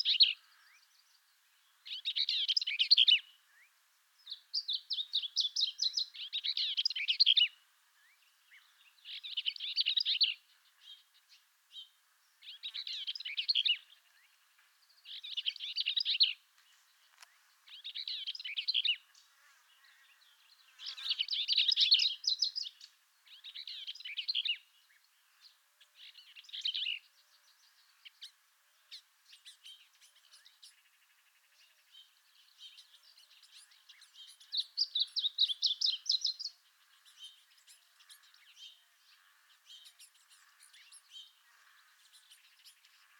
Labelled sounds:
Varied Bunting (Passerina versicolor)
- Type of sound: subsong